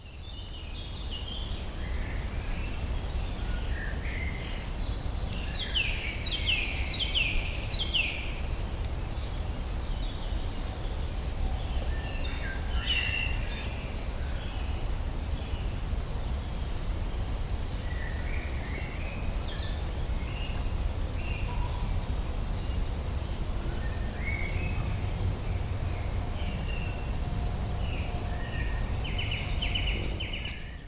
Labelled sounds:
Goldcrest (Regulus regulus)
- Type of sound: song
- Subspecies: regulus
- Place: La Passon, Thoiry, Ain, France
- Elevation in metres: 650
- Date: 2013-06-21 08:00